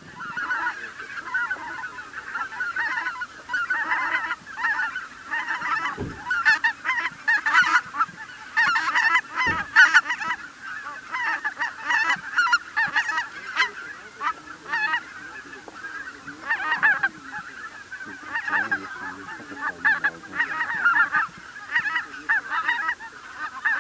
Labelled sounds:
Greater White-fronted Goose (Anser albifrons)
- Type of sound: flight call